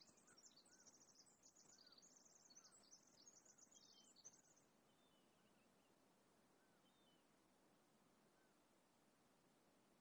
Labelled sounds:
Pacific Wren (Troglodytes pacificus)
- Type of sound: song